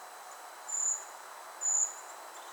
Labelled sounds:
Eurasian Treecreeper (Certhia familiaris)
- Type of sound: call
- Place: Hov, Uppsala, Uppsala län, Sweden
- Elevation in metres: 30
- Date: 2021-09-20 10:53